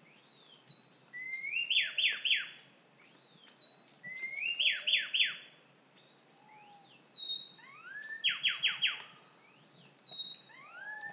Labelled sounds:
Coraya Wren (Pheugopedius coraya)
- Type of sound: song